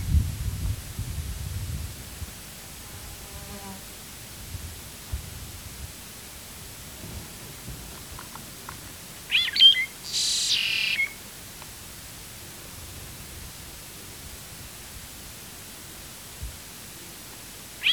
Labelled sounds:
Mourning Sierra Finch (Rhopospina fruticeti)
- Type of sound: song